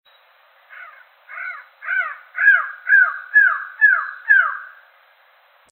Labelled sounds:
Wilson's Bird-of-paradise (Diphyllodes respublica)
- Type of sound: song
- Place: Waigeo, Raja Ampat Islands, West Papua, Indonesia
- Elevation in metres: 147
- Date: 2009-07-28 16:50